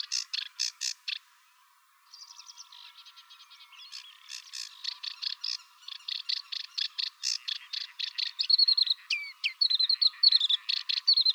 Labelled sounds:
Sedge Warbler (Acrocephalus schoenobaenus)
- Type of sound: song